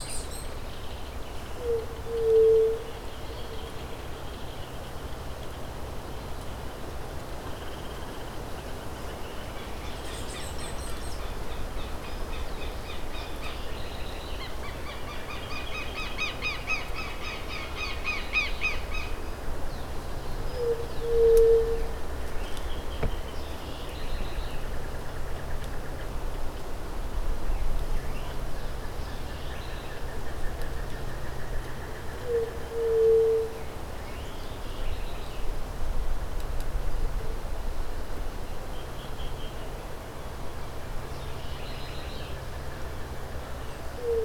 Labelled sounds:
White-tipped Dove (Leptotila verreauxi)
- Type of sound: song
- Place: Victoria, Entre Ríos, Argentina
- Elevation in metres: 10
- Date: 2023-09-09 11:45
- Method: in the hand
- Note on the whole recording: Vocalizando en un albardón de Salix humboltiana y Tessaria integrifolia cercano al Río Paraná y a la Laguna El Embudo Singing in the gallery forest (Salix humboltiana y Tessaria integrifolia ) near Paraná river and El Embudo lake